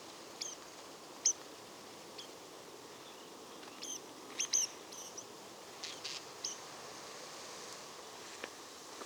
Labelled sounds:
Tree Pipit (Anthus trivialis)
- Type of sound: call, flight call
- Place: Davron, Yvelines, Île-de-France, France
- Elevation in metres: 110
- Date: 2020-09-19 08:00